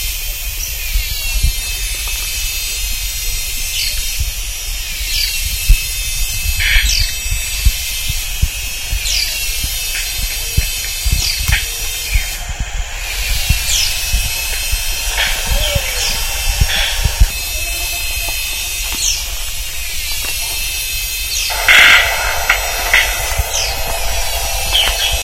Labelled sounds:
White-bearded Manakin (Manacus manacus)
- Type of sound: call